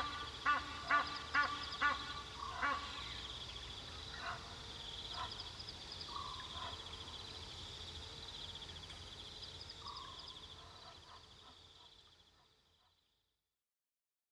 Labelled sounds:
Egyptian Goose (Alopochen aegyptiaca)
- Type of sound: call